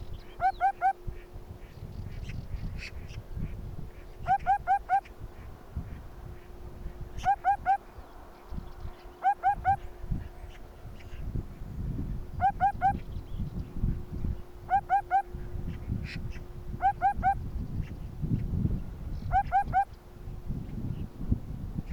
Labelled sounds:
Eurasian Hoopoe (Upupa epops)